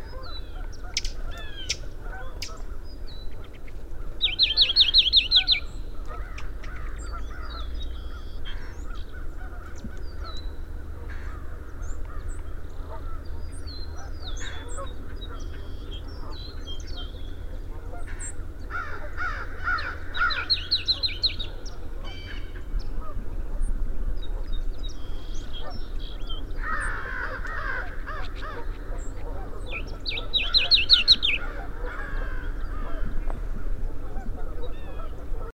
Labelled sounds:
Red Fox Sparrow (Passerella iliaca)
- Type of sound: song